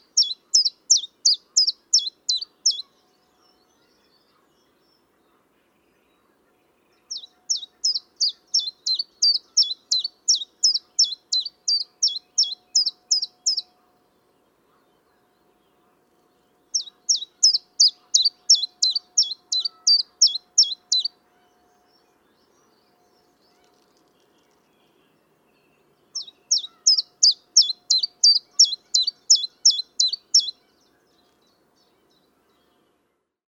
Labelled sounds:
Common Chiffchaff (Phylloscopus collybita)
- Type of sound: song